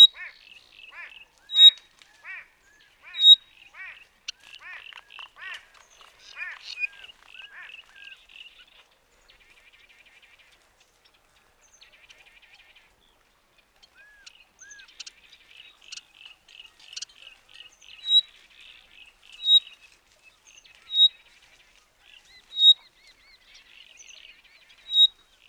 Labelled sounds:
Pygmy Batis (Batis perkeo)